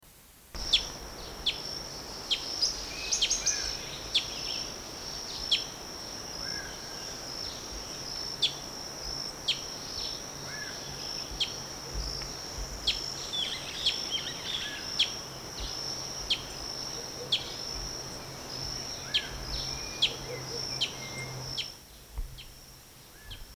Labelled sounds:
Brazilian Tanager (Ramphocelus bresilia)
- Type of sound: call
- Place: Sao Paulo; Fazenda Capricornia, near Ubatuba, Brazil
- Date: 1997-12-22